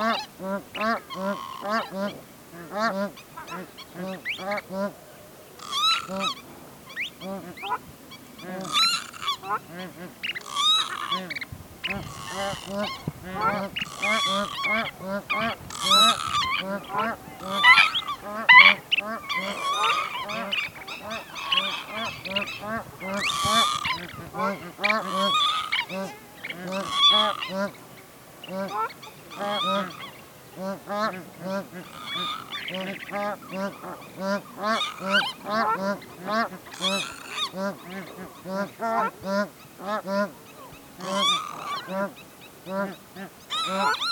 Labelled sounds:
Bar-headed Goose (Anser indicus)
- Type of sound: call